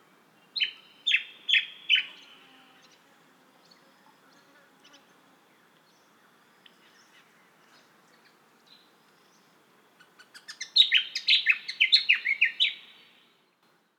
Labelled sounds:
Yellow-faced Honeyeater (Caligavis chrysops)
- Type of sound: song